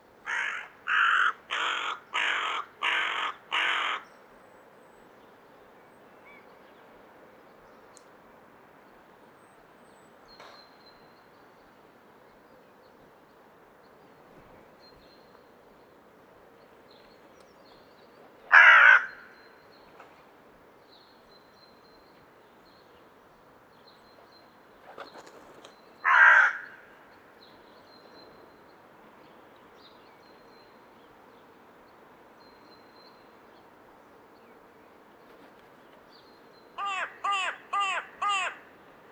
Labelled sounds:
Hooded Crow (Corvus cornix)
- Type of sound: call
- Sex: female, male
- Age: adult
- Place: Berlin-Kreuzberg, Germany
- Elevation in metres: 40
- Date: 2024-03-14 06:47
- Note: Hooded crow (Corvus cornix): An unusual hoarse voicing of a Hooded crow followed by other caws of a couple. Urban park enviroment with maple, poplar, basswood and plane trees, and also some bushes and lawns. OM System LS-P5; Gain: 4 dB; NR: -12 dB; HPF and LPF not applied; SNR-Quality: A (53 dB ISO /ITU). Weather: 8° C, windstill, humid, overcast sky